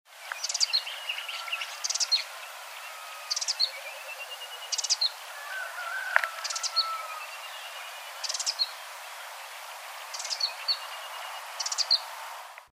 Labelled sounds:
Purple-banded Sunbird (Cinnyris bifasciatus)
- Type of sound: call
- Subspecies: microrhynchus
- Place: South Ruri Hills, Homa Bay County, Kenya
- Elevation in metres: 1400
- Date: 2017-11-29 08:30